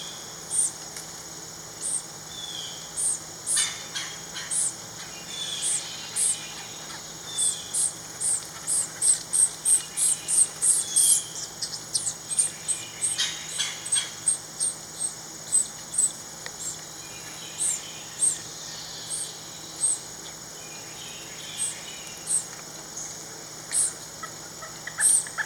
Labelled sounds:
Red-bellied Woodpecker (Melanerpes carolinus)